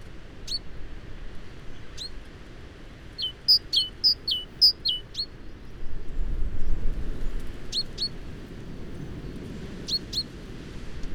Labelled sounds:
Great Tit (Parus major)
- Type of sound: song